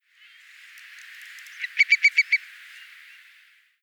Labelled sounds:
Hudsonian Whimbrel (Numenius hudsonicus)
- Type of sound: call
- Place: Desembocadura Estero La Palmilla (Cahuil), Chile
- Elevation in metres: 0
- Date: 2019-01-27 06:00